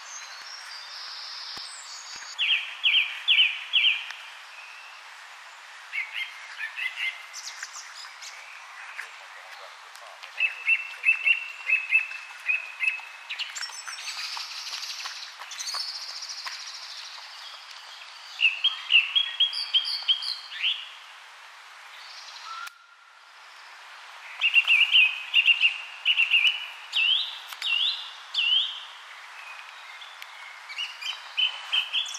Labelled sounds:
Song Thrush (Turdus philomelos)
- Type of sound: song